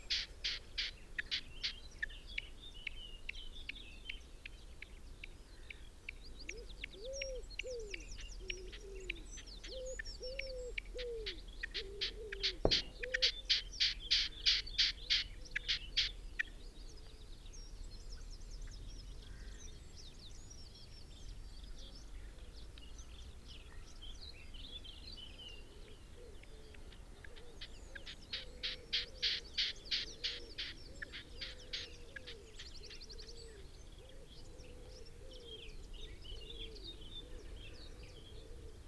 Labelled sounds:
Red-legged Partridge (Alectoris rufa)